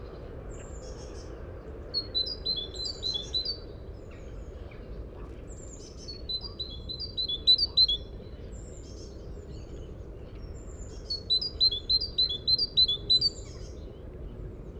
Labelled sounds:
Great Tit (Parus major)
- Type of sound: song
- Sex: male
- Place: Great Britain (near Saint Mellons), Cardiff, Wales, United Kingdom
- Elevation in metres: 10
- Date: 2023-01-23 12:19
- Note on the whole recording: It is unusual to hear a 3 note song, but i have recorded 3 note songs from my local patch previously. XC725613 and XC725611 refer respectively. Although the song of 613 is much slower than this current recording, the notes are similar in pitch and duration. The notes of 611 are sung quicker and sound more metallic. The bird captured in this recording may be an offpsring of the bird in the previously uploaded recordings